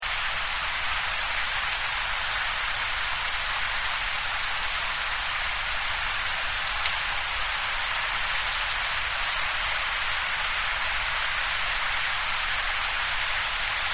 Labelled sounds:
White-browed Conebill (Conirostrum ferrugineiventre)
- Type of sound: call
- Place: Aguirre - Incachaca; second camp, Cochabamba, Bolivia
- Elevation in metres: 3200
- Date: 1994-11-23 8:00